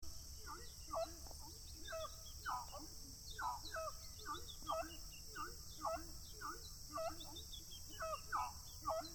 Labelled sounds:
Horned Screamer (Anhima cornuta)
- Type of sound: song
- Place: Botucatu, São Paulo, Brazil
- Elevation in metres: 850
- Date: 2018-06-26 08:30